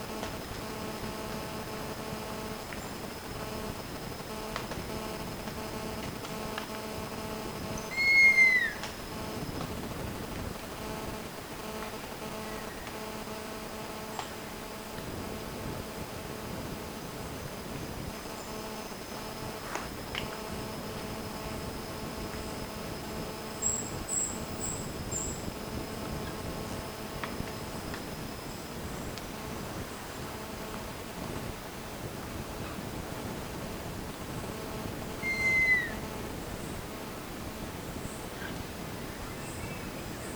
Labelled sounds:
Scaled Fruiteater (Ampelioides tschudii)
- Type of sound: song